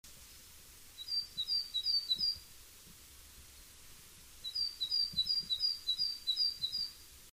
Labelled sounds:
Great Tit (Parus major)
- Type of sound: song
- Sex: male
- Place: refugio de la serpiente, estepa, Sevilla, Andalucía, Spain
- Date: 2015-12-21
- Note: Bosque de repoblación de pinos carrascos en sierra caliza con un gran sotobosque de palmito de los mayores de España